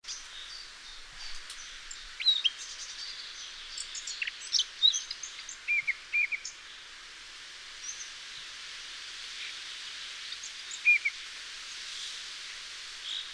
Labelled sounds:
Eurasian Blackcap (Sylvia atricapilla)
- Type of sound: imitation, song
- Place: Gmina Stary Brus (near Nowiny), Włodawa County, Lublin Voivodeship, Poland
- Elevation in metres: 170
- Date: 2014-06-29 16:00
- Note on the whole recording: Subsong sounds like mimicry of Thrush Nightingale (Luscinia luscinia). Triggered by family of Great tits wandering throughout possessed bushes